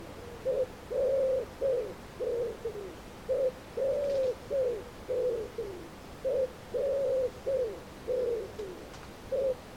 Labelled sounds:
Common Wood Pigeon (Columba palumbus)
- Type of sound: song
- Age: adult
- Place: Great Britain (near Hemel Hempstead), Hertfordshire, England, United Kingdom
- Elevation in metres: 100
- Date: 2020-08-03 05:30
- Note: Recorded on a Tascam DR-05x Recorder